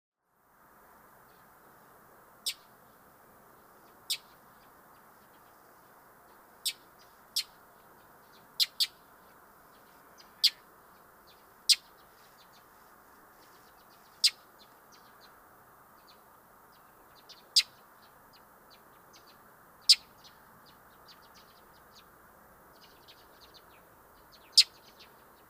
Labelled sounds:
Northern Mockingbird (Mimus polyglottos)
- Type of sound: call
- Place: Old Port Isabel Rd, Port Isabel, Cameron County, Texas, United States
- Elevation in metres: 0
- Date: 2017-12-13 06:40
- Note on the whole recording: a few at dawn